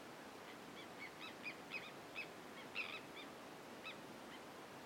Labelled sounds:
Sandwich Tern (Thalasseus sandvicensis)
- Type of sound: nocturnal flight call
- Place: Great Britain (near Bangor), Gwynedd, Wales, United Kingdom
- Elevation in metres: 60
- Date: 2021-04-17 01:30